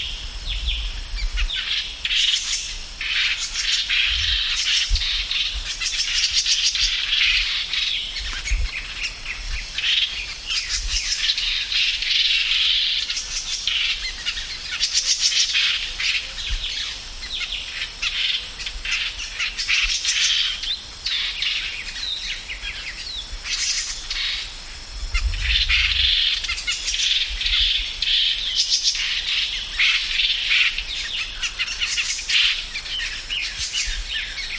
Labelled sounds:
Grey-cheeked Tit-Babbler (Mixornis flavicollis)